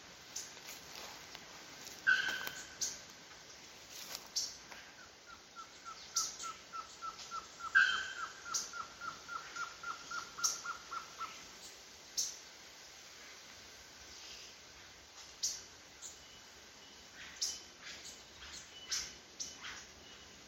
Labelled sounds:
Bare-throated Bellbird (Procnias nudicollis)
- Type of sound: song
- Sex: male
- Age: juvenile
- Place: Parque Nacional Iguazú, Misiones, Argentina
- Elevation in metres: 190
- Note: Selva secundaria en buen estado con gran presencia de Palmito y Guatambú